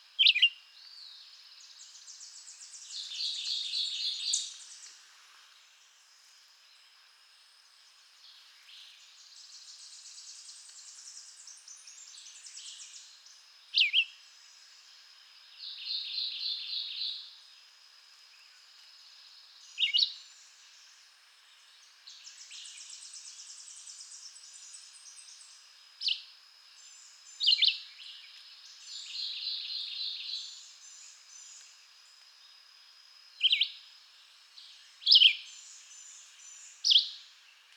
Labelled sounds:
Red-eyed Vireo (Vireo olivaceus)
- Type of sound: song